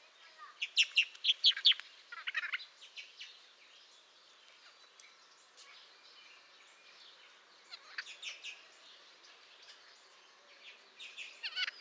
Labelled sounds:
White-fronted Amazon (Amazona albifrons)
- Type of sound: call